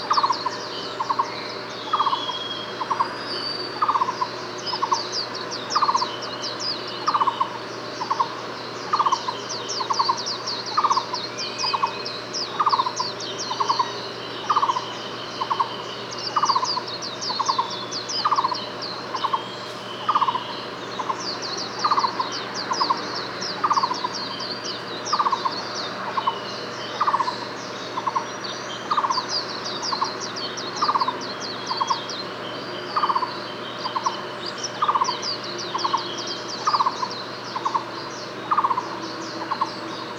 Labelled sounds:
Taiwan Barbet (Psilopogon nuchalis)
- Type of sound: song